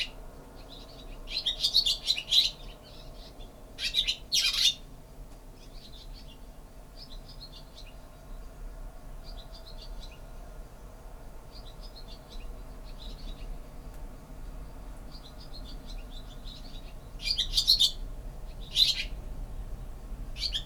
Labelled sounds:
Barn Swallow (Hirundo rustica)
- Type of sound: call